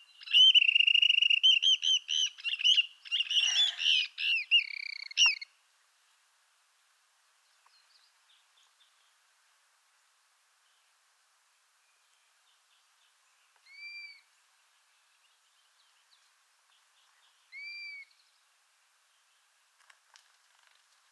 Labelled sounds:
Dusky-capped Flycatcher (Myiarchus tuberculifer)
- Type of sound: call